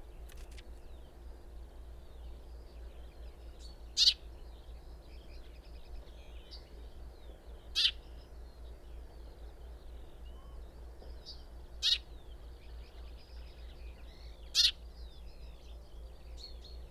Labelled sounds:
Eurasian Tree Sparrow (Passer montanus)
- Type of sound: call